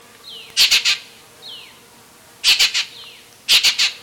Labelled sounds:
Grey-barred Wren (Campylorhynchus megalopterus)
- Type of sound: song
- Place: Cerro San Felipe (La Cumbre), Oaxaca, Mexico
- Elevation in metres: 2600
- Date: 2001-03-11 09:00
- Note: ID certainty 100%. (Archiv. tape 121 side A track 39 seq. B)